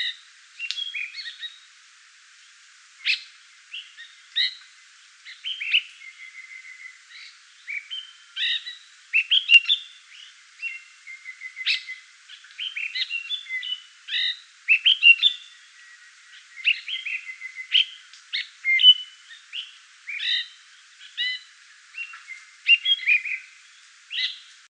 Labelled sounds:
Chestnut Bulbul (Hemixos castanonotus)
- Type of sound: song